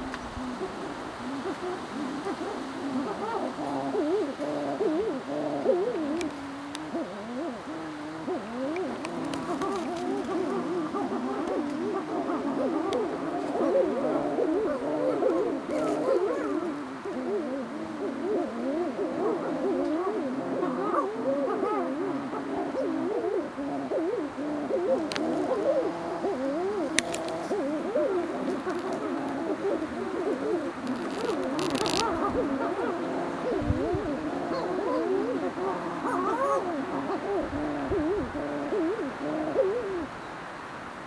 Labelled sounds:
Sooty Shearwater (Ardenna grisea)
- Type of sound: song